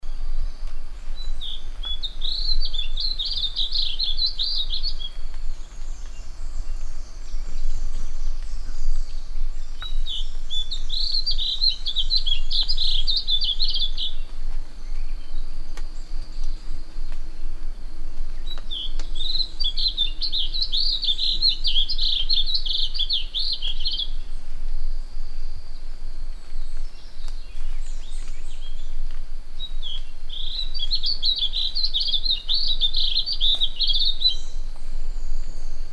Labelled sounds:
Turquoise Flycatcher (Eumyias panayensis)
- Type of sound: song
- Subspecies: septentrionalis
- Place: Sulawesi, Lore Lindu, Danau Tambing, Indonesia
- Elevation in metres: 1700
- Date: 2011-08-09 08:15